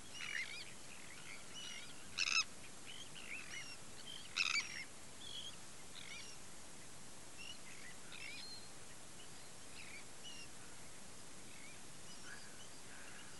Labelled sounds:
Sandwich Tern (Thalasseus sandvicensis)
- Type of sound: nocturnal flight call